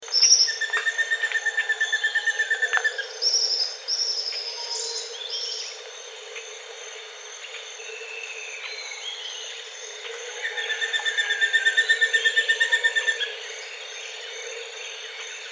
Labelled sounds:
Spot-breasted Woodpecker (Colaptes punctigula)
- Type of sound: song
- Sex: male
- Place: Maraã, Amazonas, Brazil
- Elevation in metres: 50
- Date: 2014-05-22 09:00